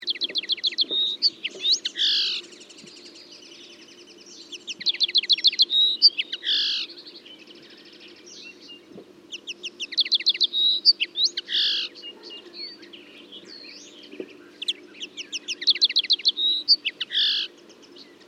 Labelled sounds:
Common Linnet (Linaria cannabina)
- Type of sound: song
- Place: Bialowieza, Poland
- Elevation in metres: 160
- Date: 2012-05-16